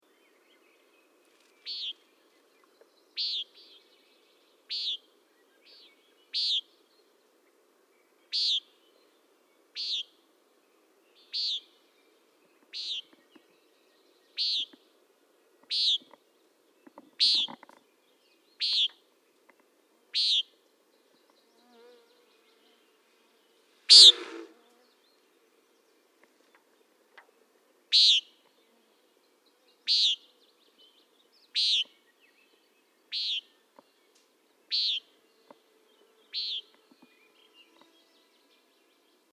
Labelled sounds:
Common Nighthawk (Chordeiles minor)
- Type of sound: call, song
- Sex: male
- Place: Little Mecatina River, Newfoundland and Labrador, Canada
- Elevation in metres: 313
- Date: 2013-06-17 21:44
- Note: The Common Nighthawk (two individuals seen at time of recording; second individual in background) individual that was recorded was seen singing and displaying over the Little Mecatina River. When the recording began the bird was at a distance of about 100m on the opposite side of the river. However, the bird continued upriver (eventually crossing the river), and at one point displayed/called directly overhead